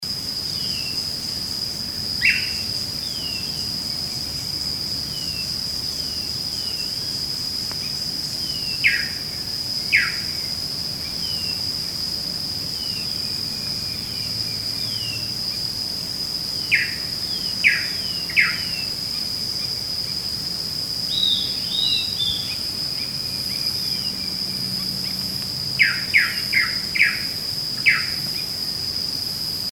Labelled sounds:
Blue Manakin (Chiroxiphia caudata)
- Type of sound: call
- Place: Misiones: Macuco Trail, PN Cataratas del Iguazú, Argentina
- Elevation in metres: 188
- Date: 2019-01-19 07:19